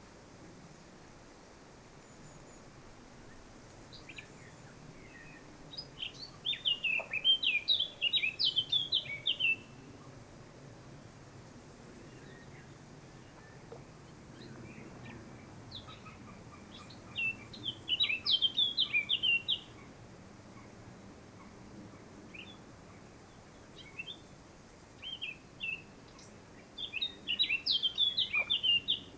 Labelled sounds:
Eurasian Blackcap (Sylvia atricapilla)
- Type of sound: song